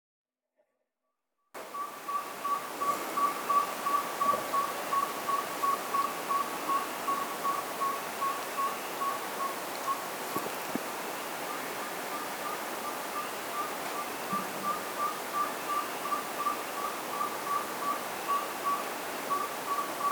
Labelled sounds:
Northern Saw-whet Owl (Aegolius acadicus)
- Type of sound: song
- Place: Auburn Rt 225 near stream, Auburn, Prince Edward Island, Canada
- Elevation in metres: 30
- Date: 2022-05-07 04:18